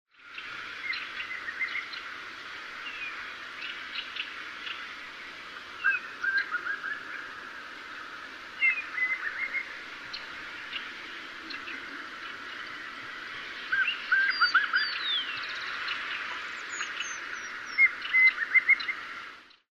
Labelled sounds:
Tawny Antpitta (Grallaria quitensis)
- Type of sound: song
- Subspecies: alticola
- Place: PNN Sumapáz, laguna de Chisacá, Colombia
- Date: 2021-11-26 08:00
- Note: Two birds countersinging at different pitch